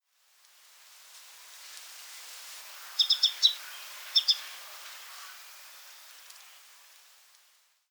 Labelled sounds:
Beautiful Sunbird (Cinnyris pulchellus)
- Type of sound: call
- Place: Bissau, Bissau, Guinea-Bissau
- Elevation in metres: 30
- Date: 2020-01-13 07:56